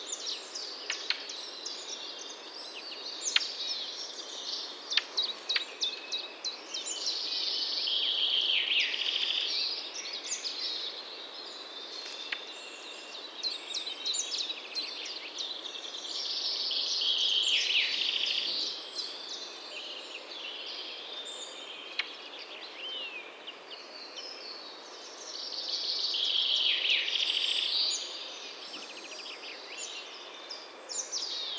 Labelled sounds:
Ring Ouzel (Turdus torquatus)
- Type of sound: alarm call, call, flight call
- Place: Saint-Jean-Saint-Nicolas, Hautes-Alpes, Provence-Alpes-Côte d'Azur, France
- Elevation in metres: 1800
- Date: 2021-05-29 06:00